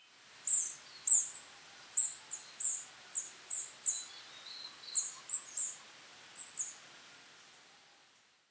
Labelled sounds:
Olive-backed Pipit (Anthus hodgsoni)
- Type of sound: call
- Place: Nong Sa Ngai, Phonsavang, Vientiane Province, Laos
- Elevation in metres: 170
- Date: 2024-01-14 08:00